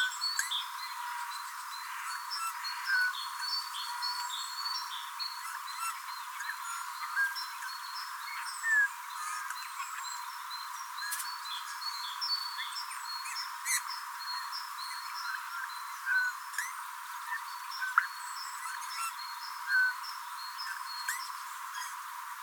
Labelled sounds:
Eurasian Bullfinch (Pyrrhula pyrrhula)
- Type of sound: song